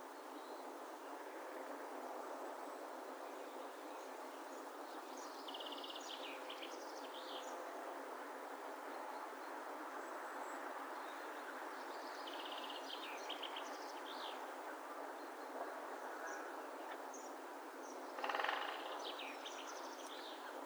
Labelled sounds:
Common Kingfisher (Alcedo atthis)